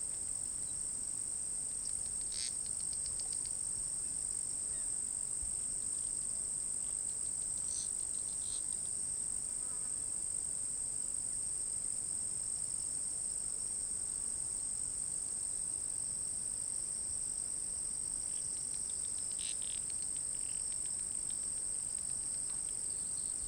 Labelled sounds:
Wren-like Rushbird (Phleocryptes melanops)